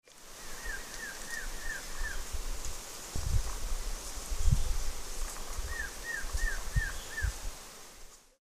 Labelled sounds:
Variable Antshrike (Thamnophilus caerulescens)
- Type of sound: song
- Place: Machu Picchu, Cuzco, Peru
- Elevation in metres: 2500
- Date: 2011-11-06 11:00